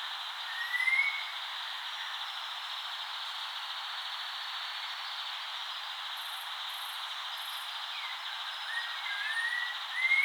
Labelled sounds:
Tanzanian Illadopsis (Illadopsis distans)
- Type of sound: song